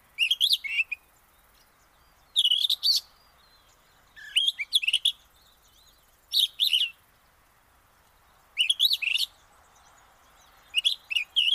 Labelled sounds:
Rufous-tailed Scrub Robin (Cercotrichas galactotes)
- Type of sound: song